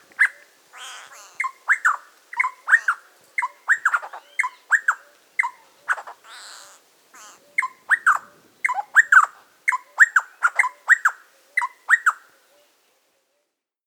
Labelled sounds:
Bicolored Wren (Campylorhynchus griseus)
- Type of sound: call
- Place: Mana Dulce, Cundinamarca, Colombia
- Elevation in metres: 380
- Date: 2020-05-18 17:00
- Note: same inds. involved as XC560202